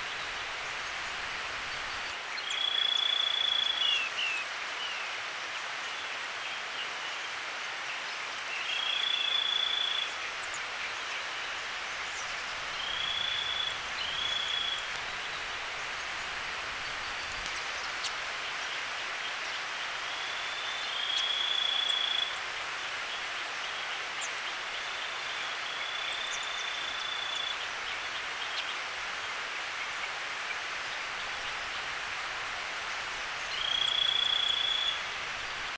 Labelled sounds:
Chestnut-throated Apalis (Apalis porphyrolaema)
- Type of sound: song